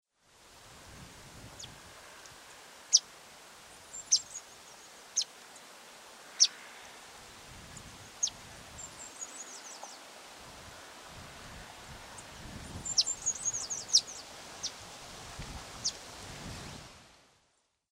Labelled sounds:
Volcano Junco (Junco vulcani)
- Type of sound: call
- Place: Cerro de la Muerte, Costa Rica
- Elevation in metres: 3300
- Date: 2010-02-17 11:19